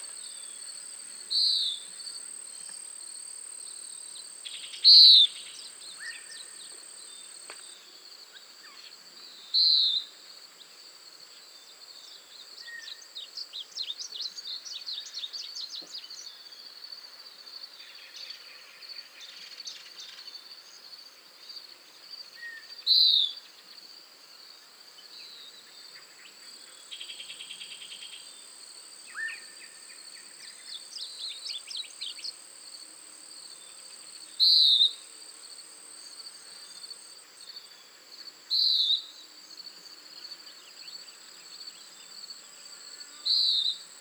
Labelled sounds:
Elegant Quail (Callipepla douglasii)